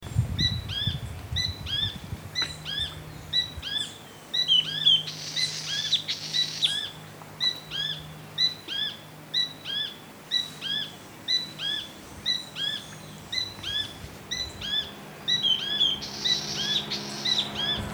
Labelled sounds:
Stripe-breasted Spinetail (Synallaxis cinnamomea)
- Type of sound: song
- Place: RNA Hormiguero de Torcoroma, Ocaña, Norte de Santander, Colombia
- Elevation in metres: 1600
- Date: 2014-03-19 10:00